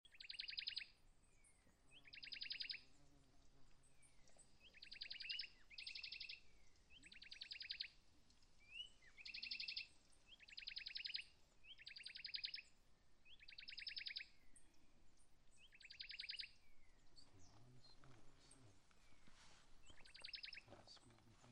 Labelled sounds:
Fulvous Wren (Cinnycerthia fulva)
- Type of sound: song
- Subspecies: gravesi
- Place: Sacramento, on road La Paz - Coroico (La Paz), Bolivia
- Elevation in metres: 2200
- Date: 2016-09-16 14:30